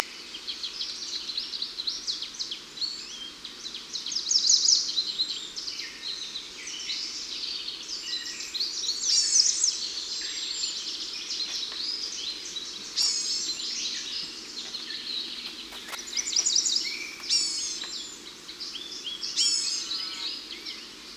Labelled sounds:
American Goldfinch (Spinus tristis)
- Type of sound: call, song
- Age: adult
- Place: Pine Township (near Beverly Shores), Porter County, Indiana, United States
- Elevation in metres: 180
- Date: 2022-06-26 13:30